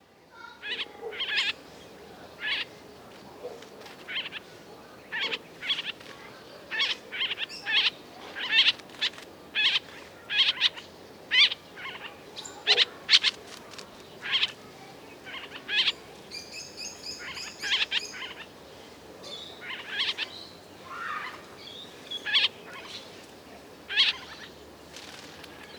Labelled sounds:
Dark-capped Bulbul (Pycnonotus tricolor)
- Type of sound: call
- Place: Chisipite, Harare, Zimbabwe
- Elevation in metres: 1500
- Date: 1995-04-02 15:00
- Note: 2 birds chasing round bushes (voices in background)